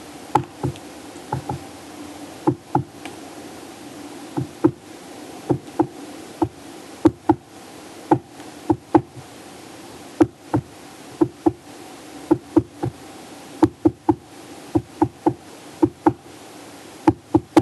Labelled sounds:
Black Woodpecker (Dryocopus martius)
- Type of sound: drumming